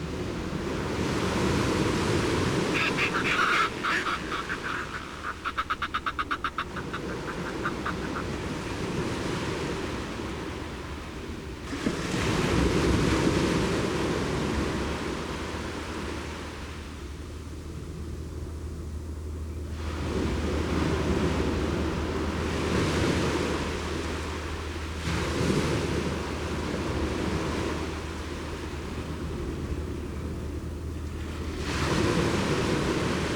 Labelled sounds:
Northern Fulmar (Fulmarus glacialis)
- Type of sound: call